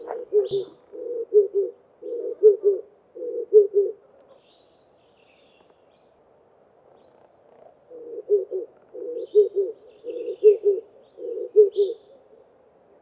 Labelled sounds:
Red-eyed Dove (Streptopelia semitorquata)
- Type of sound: call
- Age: adult
- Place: Makana Local Municipality (near Bathurst), Western District, Eastern Cape, South Africa
- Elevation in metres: 220
- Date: 2021-05-18 11:00
- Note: Bird heard calling this other less used call from a small tree on a hillside in the early morning in autumn